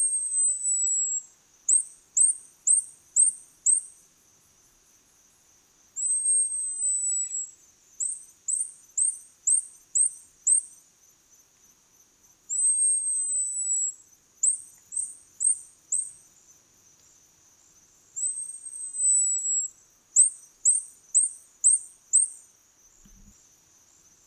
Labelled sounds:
Spotted Quail-thrush (Cinclosoma punctatum)
- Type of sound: call